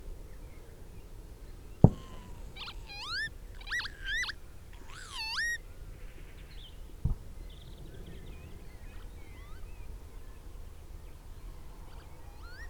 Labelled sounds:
Northern Lapwing (Vanellus vanellus)
- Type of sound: song
- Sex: male
- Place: Ryedale District (near Helperthorpe), North Yorkshire, England, United Kingdom
- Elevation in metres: 80
- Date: 2013-03-31 07:24
- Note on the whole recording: Lapwing song flight ... not filtered ... parabolic